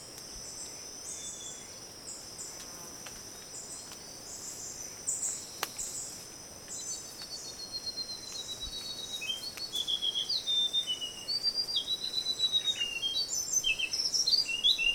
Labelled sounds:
White-browed Shortwing (Brachypteryx montana)
- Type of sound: song